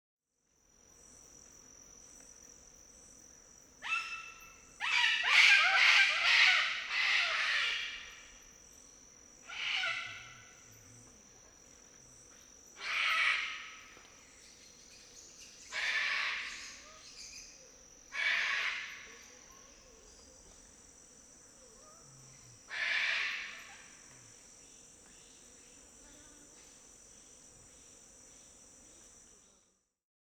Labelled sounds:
Sulphur-crested Cockatoo (Cacatua galerita)
- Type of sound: call
- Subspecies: triton
- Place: near Malagufuk, Klasow Valley, Sorong, Papua Barat, Indonesia
- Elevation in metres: 100
- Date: 2019-08-17 15:30